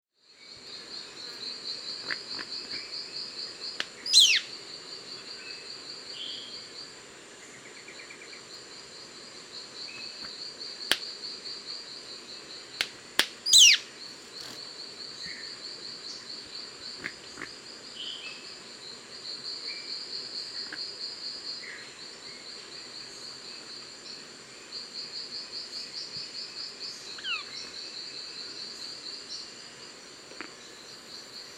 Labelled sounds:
Orange-collared Manakin (Manacus aurantiacus)
- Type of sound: call
- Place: Esquinas lodge, Piedras Blancas NP, Puntarenas, Costa Rica
- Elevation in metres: 100
- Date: 2010-03-21 14:25
- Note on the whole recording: (Background: Black-striped Sparrow)